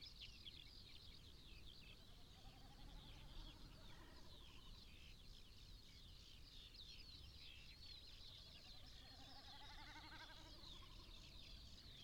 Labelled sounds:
Common Snipe (Gallinago gallinago)